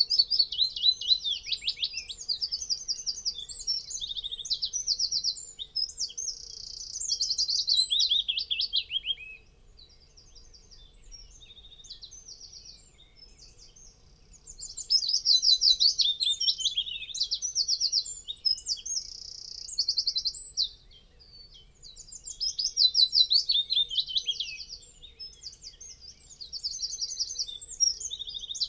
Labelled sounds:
Willow Warbler (Phylloscopus trochilus)
- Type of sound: song